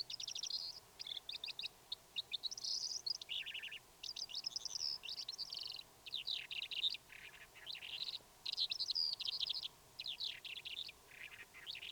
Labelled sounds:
Calandra Lark (Melanocorypha calandra)
- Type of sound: song